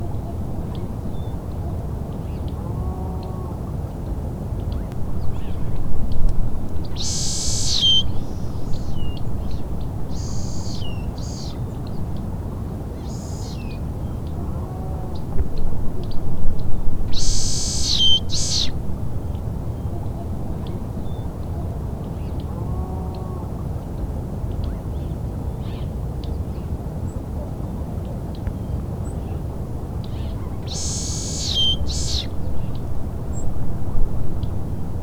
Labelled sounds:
Mourning Sierra Finch (Rhopospina fruticeti)
- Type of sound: song
- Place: Putre, CH, Chile
- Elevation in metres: 3550
- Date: 2005-12-09 19:00
- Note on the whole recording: track T613. Habitat: edge of fields in scrub above village. Weather: Overcast. Perch height: 2m. Distance to observer: 10m. Id-ed by: Sight. Sex of main vocalizer: M. Number vocalizing: 1